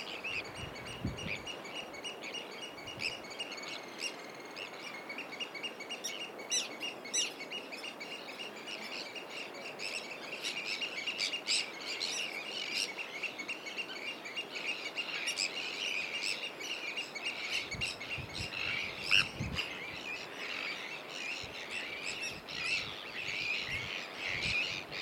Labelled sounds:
Sandwich Tern (Thalasseus sandvicensis)
- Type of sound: call